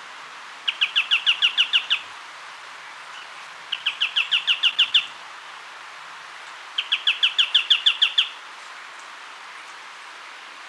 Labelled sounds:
Ochre-flanked Tapaculo (Eugralla paradoxa)